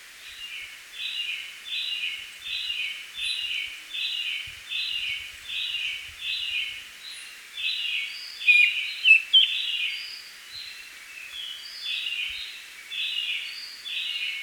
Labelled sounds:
Brown-banded Antpitta (Grallaria milleri)
- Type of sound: song